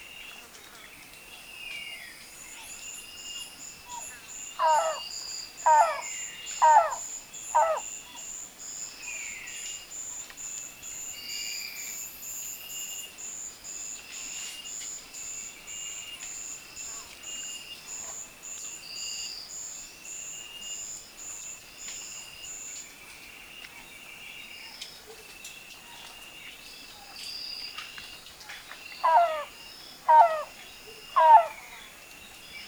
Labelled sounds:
Pearly-breasted Cuckoo (Coccyzus euleri)
- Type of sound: song